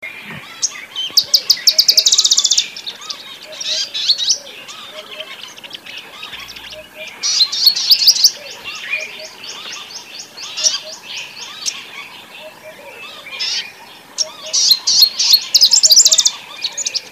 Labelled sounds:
White-bellied Sunbird (Cinnyris talatala)
- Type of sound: song
- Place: Letaba Camp, Kruger National Park, South Africa
- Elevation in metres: 232
- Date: 2011-10-20